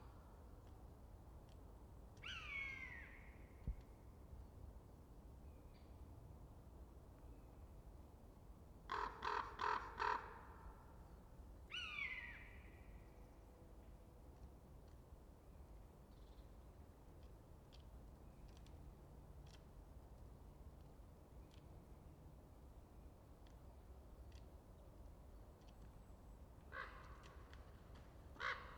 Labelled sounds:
Northern Raven (Corvus corax)
- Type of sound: call